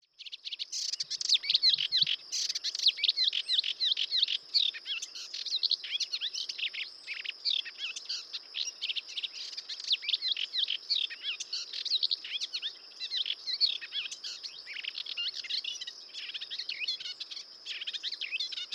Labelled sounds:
Melodious Warbler (Hippolais polyglotta)
- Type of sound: call, song
- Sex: male
- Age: adult
- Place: El Barco de Ávila - Piedrahíta (Alto Tormes y Valle del Corneja) (near Hoyos del Collado), Ávila, Castile and León, Spain
- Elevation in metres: 1700
- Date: 2022-05-23 18:00
- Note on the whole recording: Bird perched on a bush. Habitat: mountain 1800 m. Background: sound of water of garganta de Prado Puerto